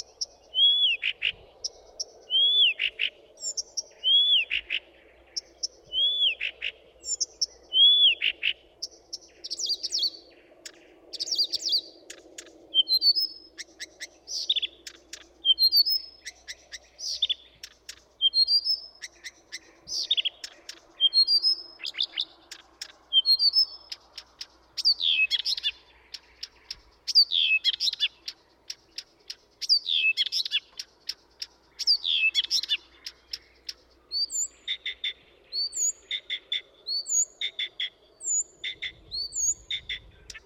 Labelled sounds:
Blyth's Reed Warbler (Acrocephalus dumetorum)
- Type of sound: song